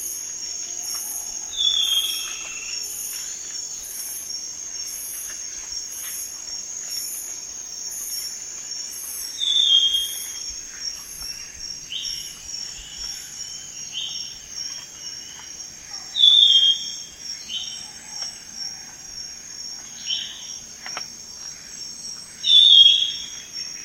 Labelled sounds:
Bornean Black-capped Babbler (Pellorneum capistratoides)
- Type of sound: song
- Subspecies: morrelli
- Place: Rainforest Discovery Center, Forest Trail, Sepilok, Sandakan, Sabah, Malaysia
- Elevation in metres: 20
- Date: 2015-01-07 08:30